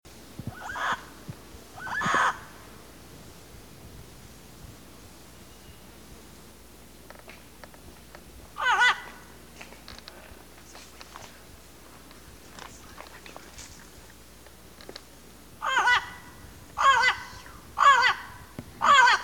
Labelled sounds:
Yellow-naped Amazon (Amazona auropalliata)
- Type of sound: call
- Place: Parque Nacional Santa Rosa, Guanacaste, Costa Rica
- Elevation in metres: 300
- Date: 1993-12-02
- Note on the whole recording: score for a single note